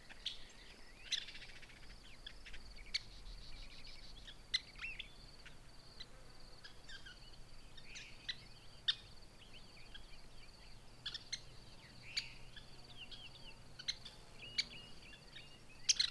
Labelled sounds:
Western Kingbird (Tyrannus verticalis)
- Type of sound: call